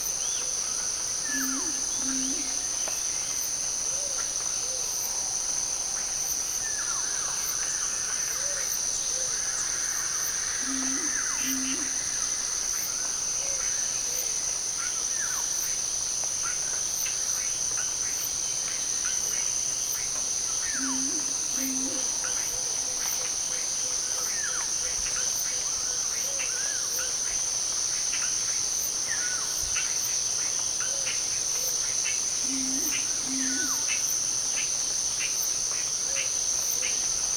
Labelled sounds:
Pink-bellied Imperial Pigeon (Ducula poliocephala)
- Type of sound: song
- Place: PICOP, Philippines
- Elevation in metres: 150
- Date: 2014-03-26 05:15